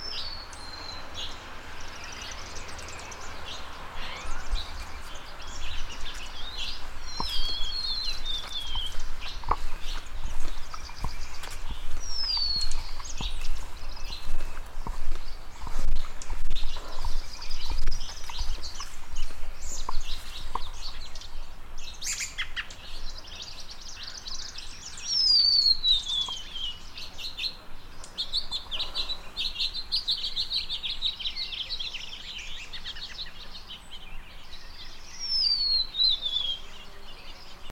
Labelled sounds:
Golden-crowned Sparrow (Zonotrichia atricapilla)
- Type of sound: Recorded on a Marantz PMD661 recorder using a Sennheiser ME66 microphone. playback-used:no